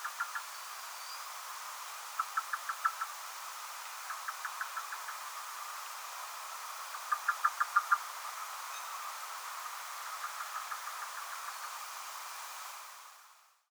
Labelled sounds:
Grey Nightjar (Caprimulgus jotaka)
- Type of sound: song